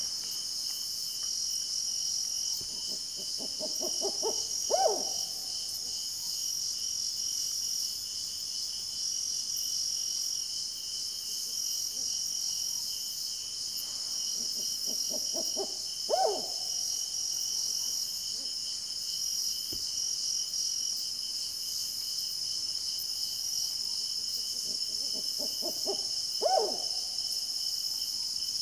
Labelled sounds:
Black-banded Owl (Strix huhula)
- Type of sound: duet
- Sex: female, male
- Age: adult
- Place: Parque Provincial caá Yarí, departamento Guaraní, Misiones, Argentina
- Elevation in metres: 550
- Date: 2022-12-08 22:30